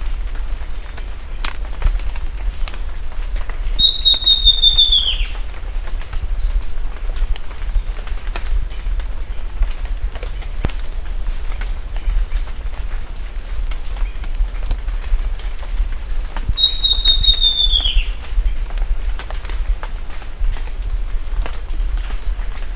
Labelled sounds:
Southern Chestnut-tailed Antbird (Myrmeciza hemimelaena)
- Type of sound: song